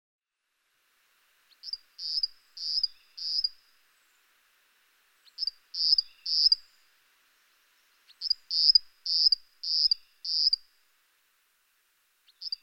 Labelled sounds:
Russet Bush Warbler (Locustella mandelli)
- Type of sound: song
- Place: Eagle Nest, Lama camp area, Arrunachal Pradesh, India
- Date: 2018-03-30 09:30